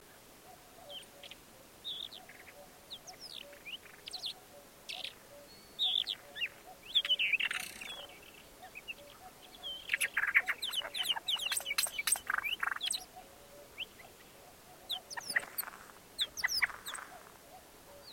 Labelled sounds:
Isabelline Wheatear (Oenanthe isabellina)
- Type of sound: song
- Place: Erdene, Töv, Mongolia
- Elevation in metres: 1600
- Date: 2017-06-01 08:00